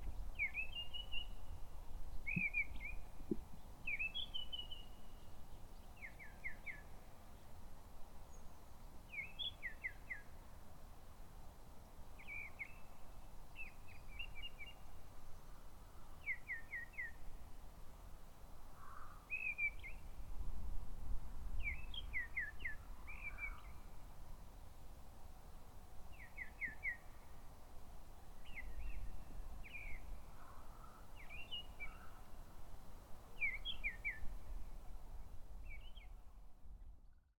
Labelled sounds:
Mistle Thrush (Turdus viscivorus)
- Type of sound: song